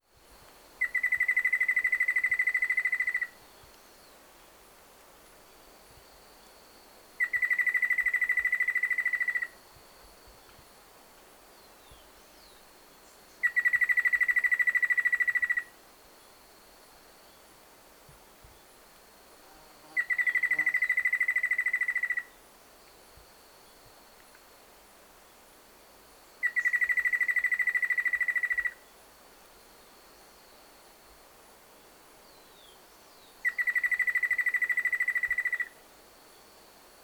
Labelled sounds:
Chestnut Antpitta (Grallaria blakei)
- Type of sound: song
- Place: Paty Trail, Huánuco, Peru
- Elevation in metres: 2200
- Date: 2018-03-15 16:30